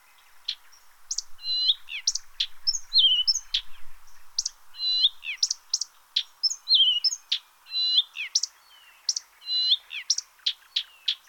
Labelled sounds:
Blyth's Reed Warbler (Acrocephalus dumetorum)